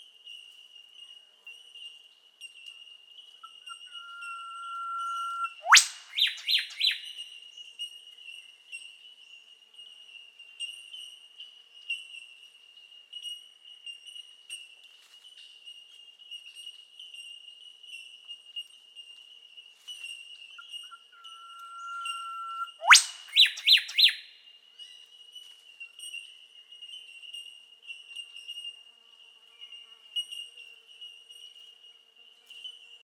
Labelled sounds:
Eastern Whipbird (Psophodes olivaceus)